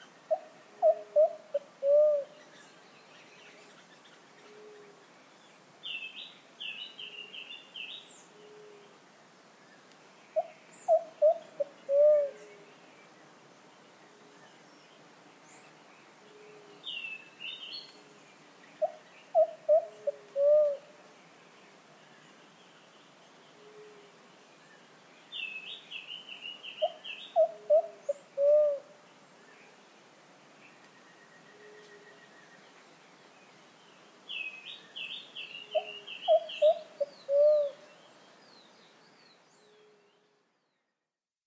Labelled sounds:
Plumbeous Pigeon (Patagioenas plumbea)
- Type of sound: song